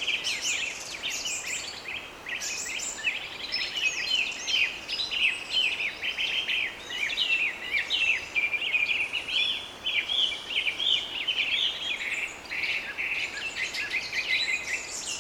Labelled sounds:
Song Thrush (Turdus philomelos)
- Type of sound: song